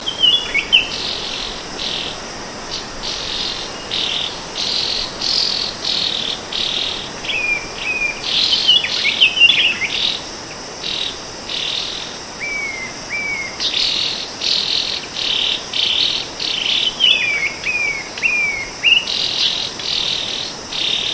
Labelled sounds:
Sumatran Babbler (Pellorneum buettikoferi)
- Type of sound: call, song
- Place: Kecamatan Semaka, Kabupaten Tanggamus, Lampung, Indonesia
- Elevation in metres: 800
- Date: 2009-02-28 10:00
- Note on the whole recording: Previously uploaded on project Avocet as AV3411. The coordinates, location on map is approximate